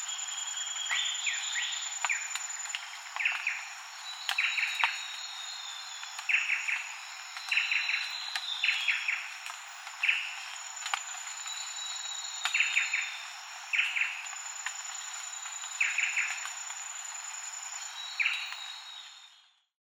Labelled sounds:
Blue-backed Manakin (Chiroxiphia pareola)